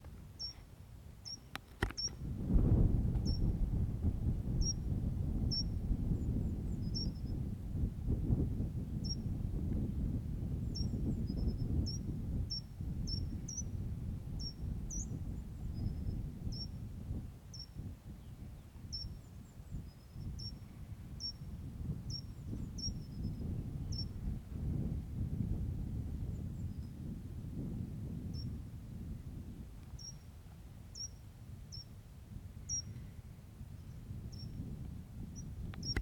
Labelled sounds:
Short-toed Treecreeper (Certhia brachydactyla)
- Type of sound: call
- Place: Mértola, Mértola, Beja, Portugal
- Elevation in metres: 160
- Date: 2020-11-21 11:00
- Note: Montado de azinho